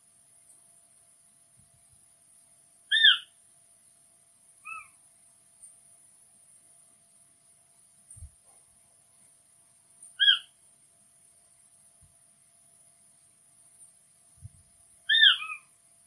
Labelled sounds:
Eurasian Scops Owl (Otus scops)